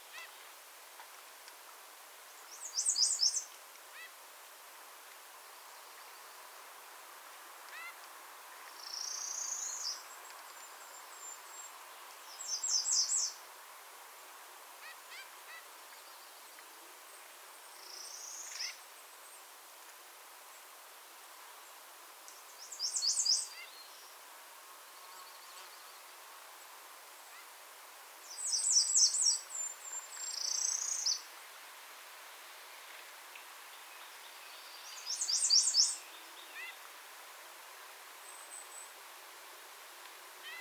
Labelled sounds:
American Redstart (Setophaga ruticilla)